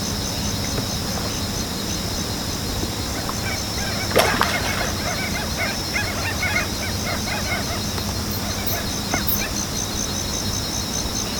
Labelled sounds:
White-backed Stilt (Himantopus melanurus)
- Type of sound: song
- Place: Victoria, Entre Ríos, Argentina
- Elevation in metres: 10
- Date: 2019-12-02 22:00
- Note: En la ribera del arroyo Paranacito, Islas del Paraná. Se escucha tambien un pez que salta. On the banks of the Paranacito stream, Paraná Islands. You can also hear a fish jumping